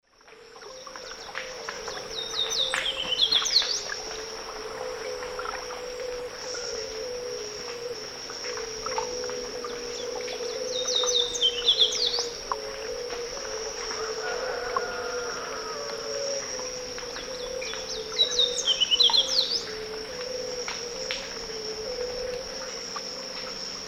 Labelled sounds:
Mangrove Warbler (Setophaga petechia)
- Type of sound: song
- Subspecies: peruviana
- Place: Manabí: S of San Vicente, Ecuador
- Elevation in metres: 0